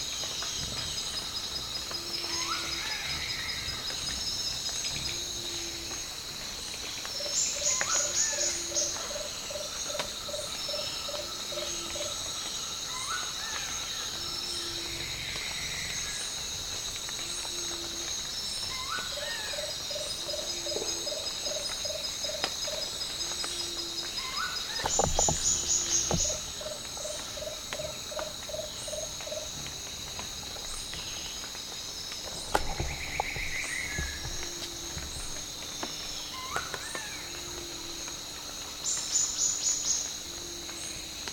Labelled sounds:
Lemon-throated Barbet (Eubucco richardsoni)